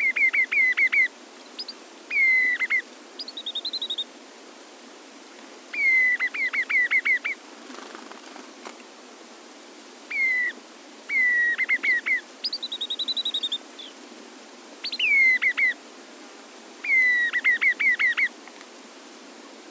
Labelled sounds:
Common Babbler (Argya caudata)